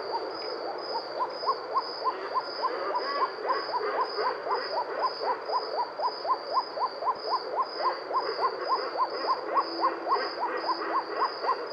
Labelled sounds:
Freckled Nightjar (Caprimulgus tristigma)
- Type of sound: song